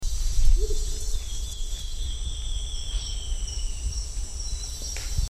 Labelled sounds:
Duida Woodcreeper (Lepidocolaptes duidae)
- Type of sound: song
- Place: Allpahuayo-Mishana Reserve, Loreto, Peru
- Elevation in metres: 100
- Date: 2006-10-09 10:00
- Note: Not seen, id by Juan Diaz